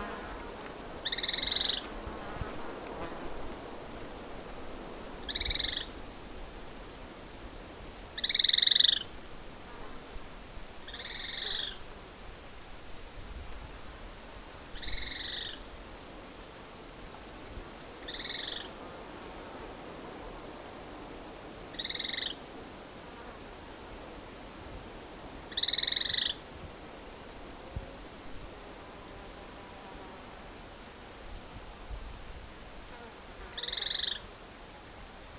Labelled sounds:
Perija Tapaculo (Scytalopus perijanus)
- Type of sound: call